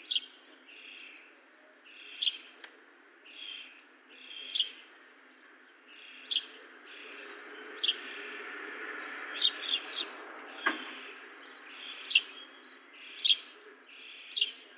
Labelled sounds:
House Sparrow (Passer domesticus)